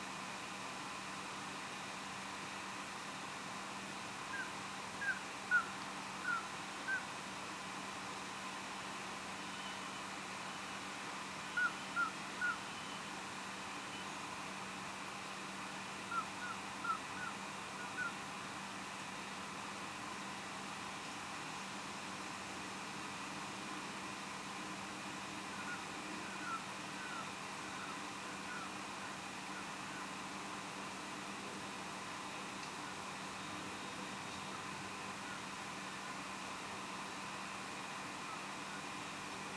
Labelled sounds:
Common Scoter (Melanitta nigra)
- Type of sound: nocturnal flight call
- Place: Skanörs södra stadspark, Vellinge Municipality, Skåne län, Sweden
- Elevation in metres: 0
- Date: 2020-08-27 02:47